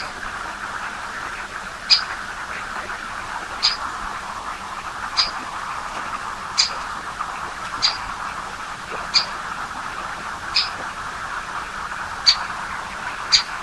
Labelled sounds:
Great Spotted Woodpecker (Dendrocopos major)
- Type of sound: call